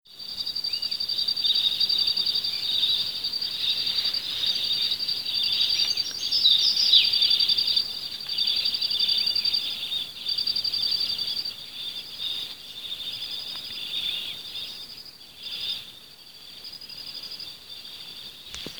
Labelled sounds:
Brown-backed Parrotlet (Touit melanonotus)
- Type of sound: flight call
- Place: Poções, Bahia, Brazil
- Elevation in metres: 1000
- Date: 2016-07-19 09:30